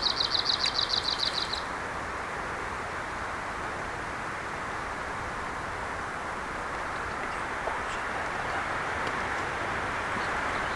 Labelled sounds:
Arctic Warbler (Phylloscopus borealis)
- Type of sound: song